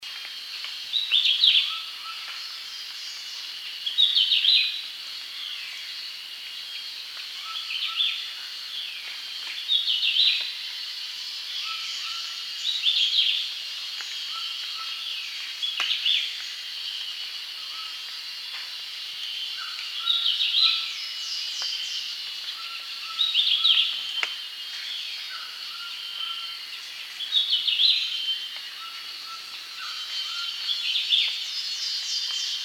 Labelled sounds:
Dusky-capped Greenlet (Pachysylvia hypoxantha)
- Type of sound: song
- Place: Cristalino Jungle Lodge, MT, Brazil
- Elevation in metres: 260
- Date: 2000-09-14 07:10